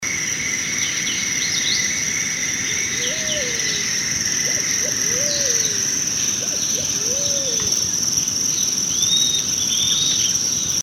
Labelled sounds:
Pale-vented Pigeon (Patagioenas cayennensis)
- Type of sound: song
- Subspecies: occidentalis
- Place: Manabí: Río Ayampe, Ecuador
- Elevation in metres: 25
- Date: 1990-12-30 6:40